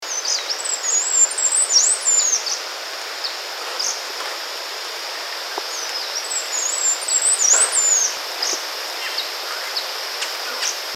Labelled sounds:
Numfor Leaf Warbler (Phylloscopus maforensis)
- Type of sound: song
- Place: Numfor island Indonesia, Indonesia
- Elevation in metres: 50
- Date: 2013-07-18 06:32